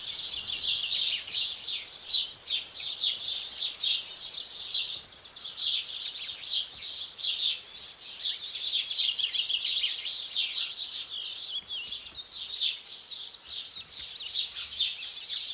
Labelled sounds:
House Sparrow (Passer domesticus)